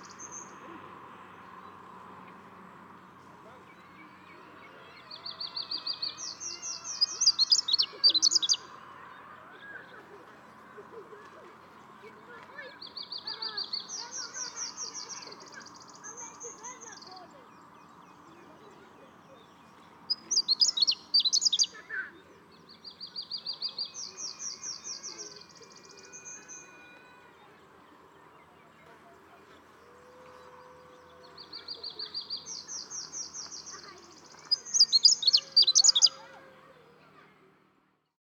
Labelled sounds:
Souimanga Sunbird (Cinnyris sovimanga)
- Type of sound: song